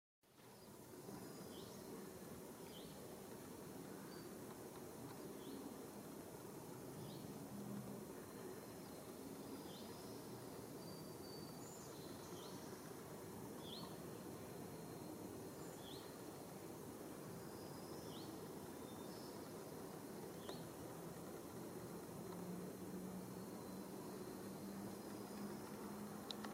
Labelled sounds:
Hutton's Vireo (Vireo huttoni)
- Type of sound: call
- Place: Vancouver Island (near Victoria), Capital, British Columbia, Canada
- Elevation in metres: 90
- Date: 2021-05-16 15:30